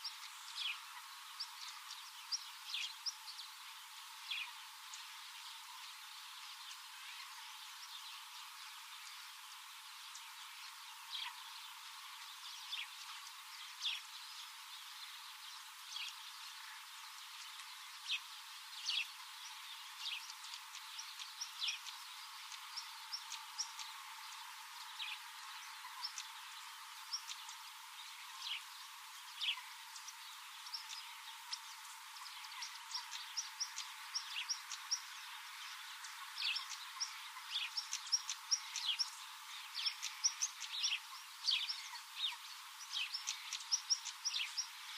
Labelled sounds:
European Stonechat (Saxicola rubicola)